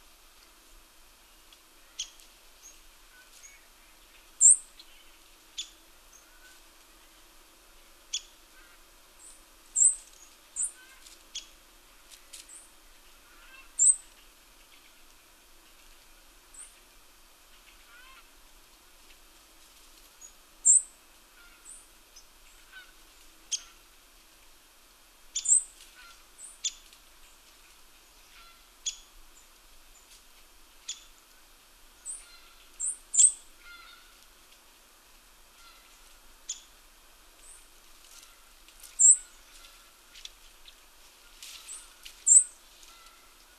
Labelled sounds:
Red Fox Sparrow (Passerella iliaca)
- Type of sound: flight call